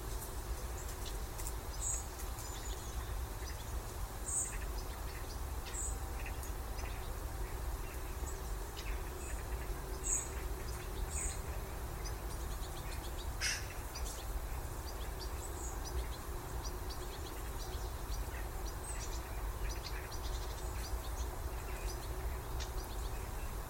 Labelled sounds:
European Goldfinch (Carduelis carduelis)
- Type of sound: begging call